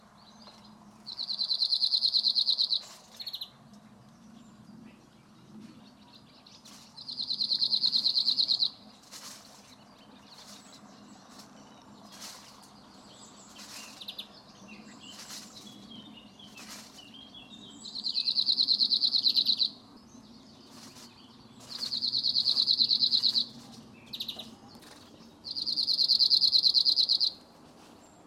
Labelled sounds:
Cirl Bunting (Emberiza cirlus)
- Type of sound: song
- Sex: male
- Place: Îles Chausey, Granville, Manche, Normandie, France
- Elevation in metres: 10
- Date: 2022-05-12 08:00